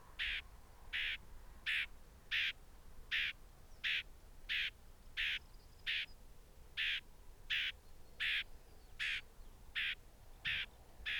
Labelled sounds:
Common Whitethroat (Curruca communis)
- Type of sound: call